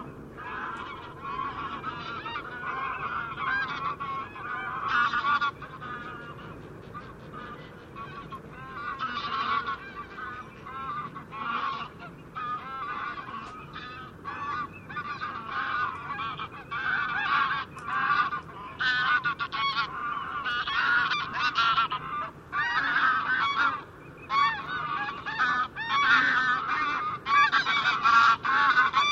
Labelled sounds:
Greylag Goose (Anser anser)